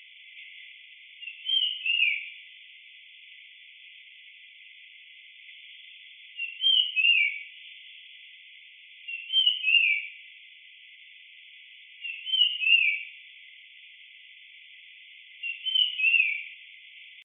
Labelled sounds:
Puff-throated Babbler (Pellorneum ruficeps)